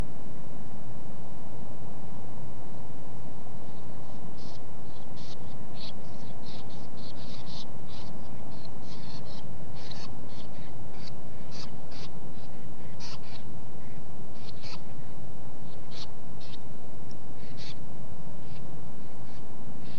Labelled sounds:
Common Snipe (Gallinago gallinago)
- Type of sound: nocturnal flight call
- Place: Ballyvoge, Cork, County Cork, Ireland
- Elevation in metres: 50
- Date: 2021-10-03 02:00